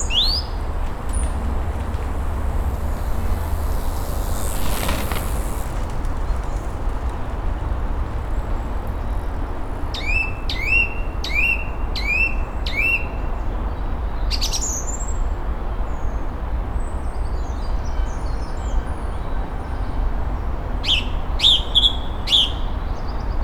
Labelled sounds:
Song Thrush (Turdus philomelos)
- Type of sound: song